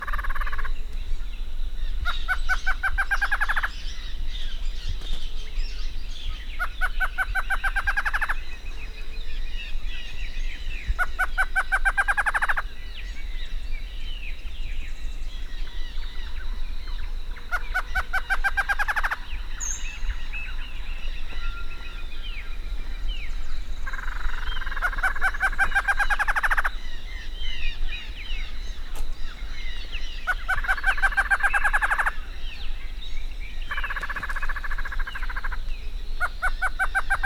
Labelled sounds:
Planalto Slaty Antshrike (Thamnophilus pelzelni)
- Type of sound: call, song
- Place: Bandeira, Minas Gerais, Brazil
- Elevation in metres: 400
- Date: 2016-09-25 06:00